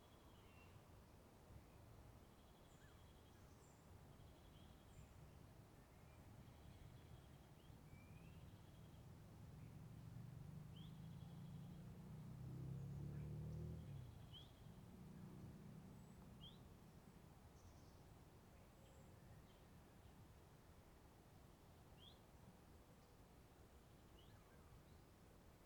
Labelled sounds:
Common Chiffchaff (Phylloscopus collybita)